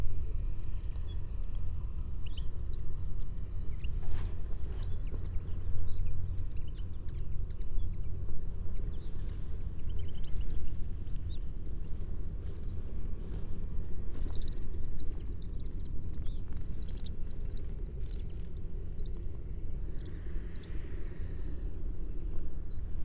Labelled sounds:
Yellowhammer (Emberiza citrinella)
- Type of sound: flight call
- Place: Easington, East Riding of Yorkshire, England, United Kingdom
- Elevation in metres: 10
- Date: 2023-09-15 09:30